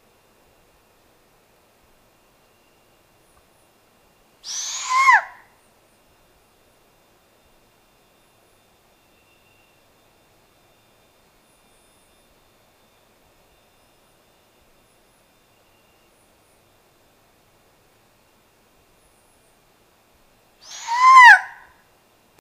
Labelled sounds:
Black-banded Owl (Strix huhula)
- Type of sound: call